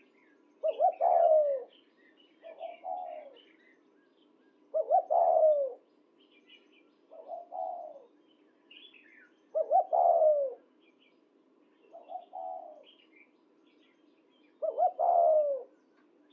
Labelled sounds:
Spotted Dove (Spilopelia chinensis)
- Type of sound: song